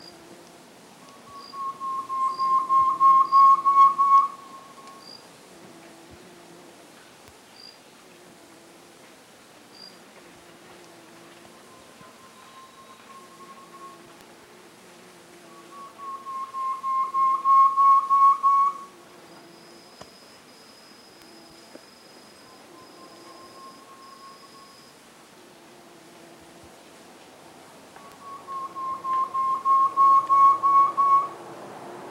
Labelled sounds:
Tepui Antpitta (Myrmothera simplex)
- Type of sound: song
- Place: Upper escalera, Bolivar, Venezuela
- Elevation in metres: 1000
- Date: 2002-07-27 08:00
- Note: ID certainty 100%. (Archiv. tape 154 side A track 25 seq. A)